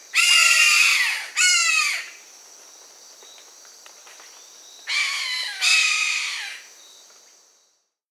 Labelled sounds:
Black Caracara (Daptrius ater)
- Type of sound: call
- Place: Sani Lodge, Sucumbíos, Ecuador
- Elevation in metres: 240
- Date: 2019-06-01 07:30